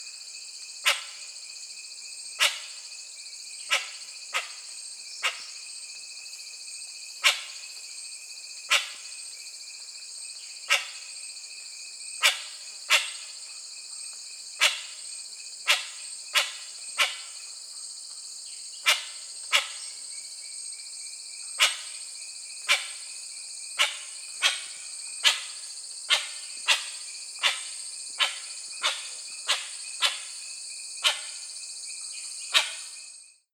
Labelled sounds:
Pale-winged Trumpeter (Psophia leucoptera)
- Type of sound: call
- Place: Reserva Natural Palmarí, Rio Javarí, AM, Brazil
- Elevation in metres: 80
- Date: 2018-09-06 17:30